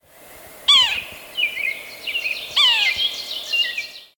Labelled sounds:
Yellow-bellied Sapsucker (Sphyrapicus varius)
- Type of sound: call
- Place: Bear Head Lake State Park, St. Louis, Minnesota, United States
- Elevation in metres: 460
- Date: 2011-05-16 06:49